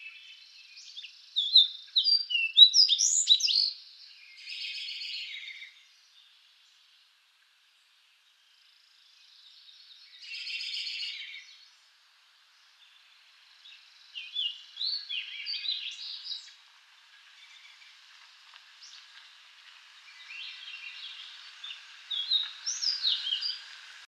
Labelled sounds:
Slate-colored Fox Sparrow (Passerella schistacea)
- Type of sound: song